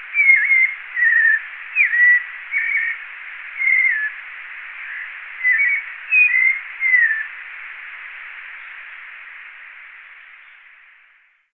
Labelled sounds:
White-necked Thrush (Turdus albicollis)
- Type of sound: song